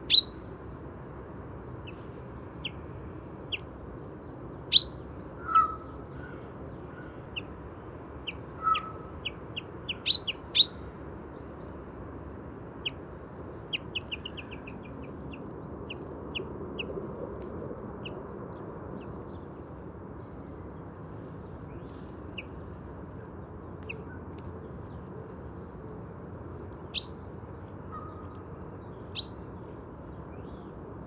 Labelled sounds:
Common Chaffinch (Fringilla coelebs)
- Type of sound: call